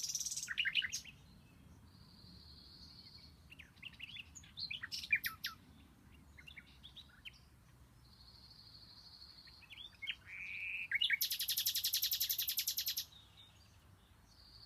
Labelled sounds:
Common Nightingale (Luscinia megarhynchos)
- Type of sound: song